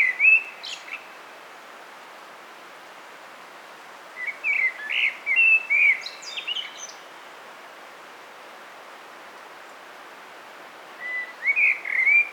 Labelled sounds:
Common Blackbird (Turdus merula)
- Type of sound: song